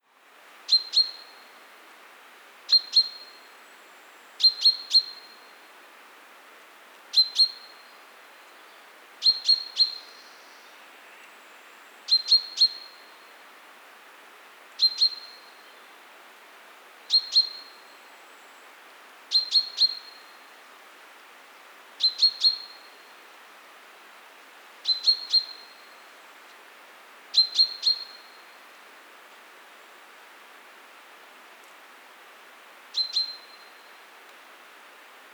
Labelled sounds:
Common Chaffinch (Fringilla coelebs)
- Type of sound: call
- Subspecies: coelebs
- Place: Mercantour National Park (near Breil-sur-Roya), Alpes-Maritimes, Provence-Alpes-Côte d'Azur, France
- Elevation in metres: 700
- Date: 2015-04-04 16:00